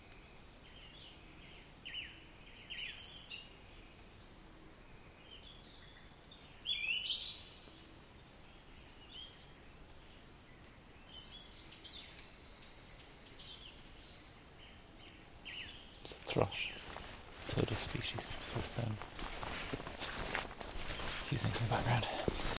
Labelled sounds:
Pale-eyed Thrush (Turdus leucops)
- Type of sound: song